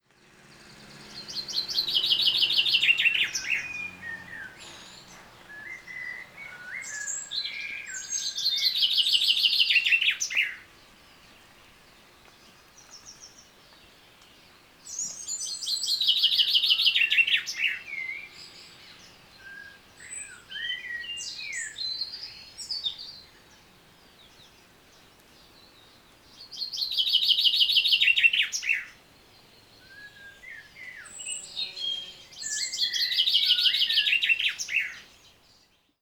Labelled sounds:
Common Chaffinch (Fringilla coelebs)
- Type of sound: song
- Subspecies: moreletti
- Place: Furnas, São Miguel, Açores, Portugal
- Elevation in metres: 260
- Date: 2015-07-07 10:30
- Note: Same bird as XC263258